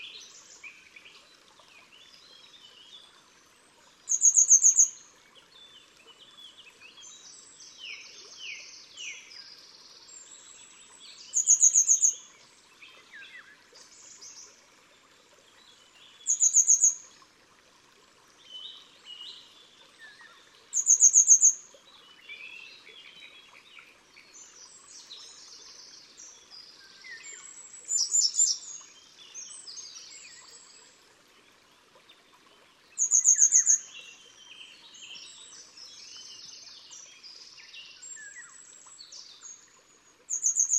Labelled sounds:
Grey Wagtail (Motacilla cinerea)
- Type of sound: song